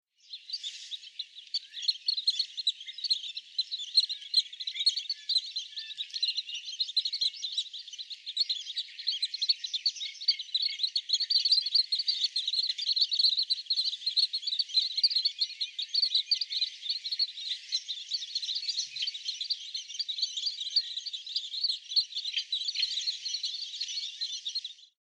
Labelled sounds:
Little Stint (Calidris minuta)
- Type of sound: call
- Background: (Achtergrond: Tureluur)
- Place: Lauwersmeer, Friesland, Netherlands
- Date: 2008-05-11 07:30
- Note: Group of some 50 birds